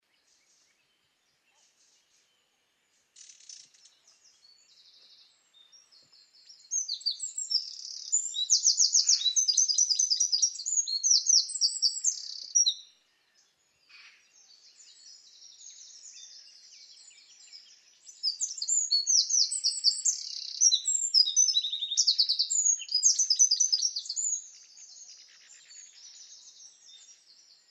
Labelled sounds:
Eurasian Wren (Troglodytes troglodytes)
- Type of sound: song
- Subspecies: indigenus
- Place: RSPB Leighton Moss, Silverdale, Lancashire, England, United Kingdom
- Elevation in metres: 10
- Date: 2020-07-12 04:30